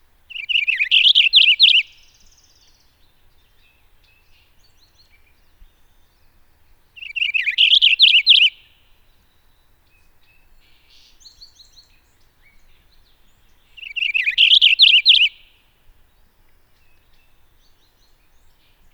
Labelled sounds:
Purple Finch (Haemorhous purpureus)
- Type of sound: song